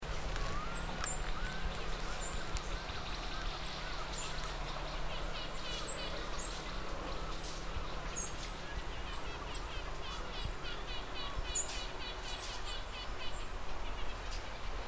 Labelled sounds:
White-crowned Sparrow (Zonotrichia leucophrys)
- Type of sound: flight call
- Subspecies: pugetensis
- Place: Rocky Point Bird Observatory, Metchosin, Vancouver Island, BC, Canada
- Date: 2012-08-20 11:59
- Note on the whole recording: hatch year birds Recorded on a Marantz PMD661 recorder using a Sennheiser ME66 microphone